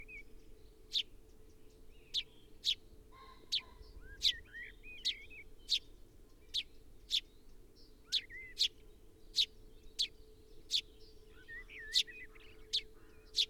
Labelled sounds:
Eurasian Tree Sparrow (Passer montanus)
- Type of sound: call
- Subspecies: montanus
- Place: Ryedale District, (near West Lutton), North Yorkshire, England, United Kingdom
- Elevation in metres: 100
- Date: 2019-04-13 07:04